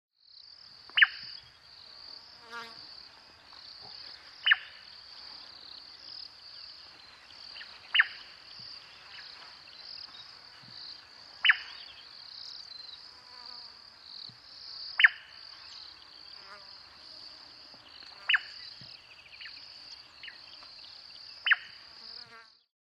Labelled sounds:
Crimson-breasted Shrike (Laniarius atrococcineus)
- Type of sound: call
- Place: Zaagkuildrift road to Kgomo-Kgomo, Gauteng, South Africa
- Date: 2013-02-02 09:00